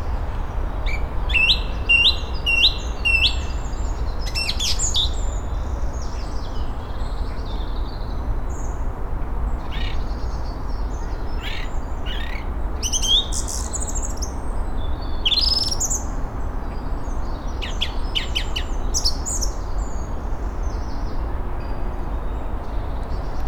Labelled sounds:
Song Thrush (Turdus philomelos)
- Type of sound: song